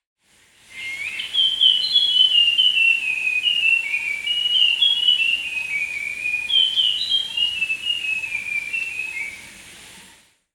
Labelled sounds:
Puff-throated Babbler (Pellorneum ruficeps)
- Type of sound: song
- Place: Huai Kha Khaeng Wildlife Sanctuary, Amphoe Mae Poen, Chang Wat Nakhon Sawan, Thailand
- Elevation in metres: 220
- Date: 2014-12-08 16:30